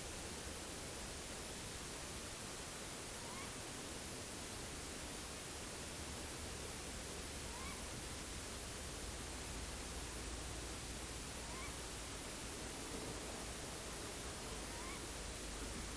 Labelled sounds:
Tawny Owl (Strix aluco)